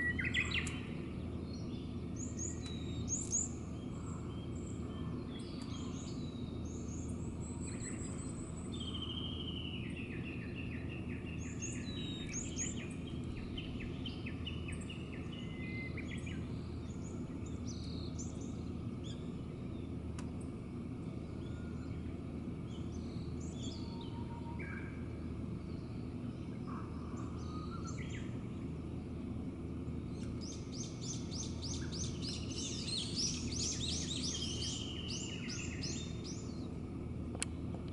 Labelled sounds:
Varied Tit (Sittiparus varius)
- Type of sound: song